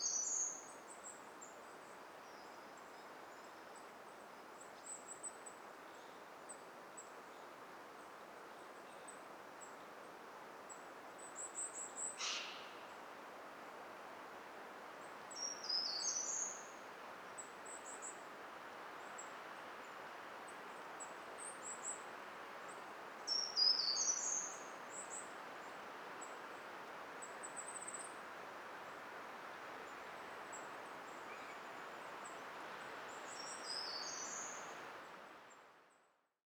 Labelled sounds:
Short-toed Treecreeper (Certhia brachydactyla)
- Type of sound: song